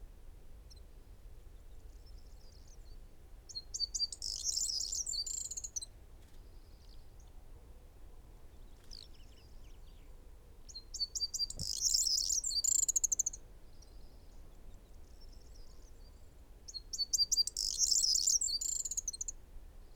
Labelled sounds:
Corn Bunting (Emberiza calandra)
- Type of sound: song